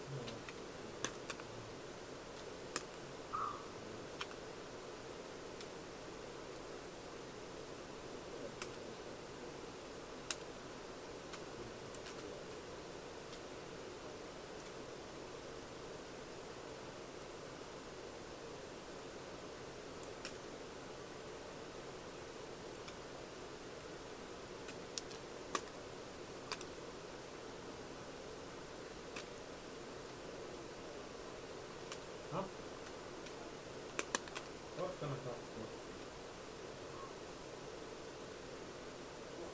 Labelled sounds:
Eurasian Bittern (Botaurus stellaris)
- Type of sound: nocturnal flight call
- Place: Sääre, Torgu vald, Saaremaa, Estonia
- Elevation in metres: 10
- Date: 2021-10-19 00:00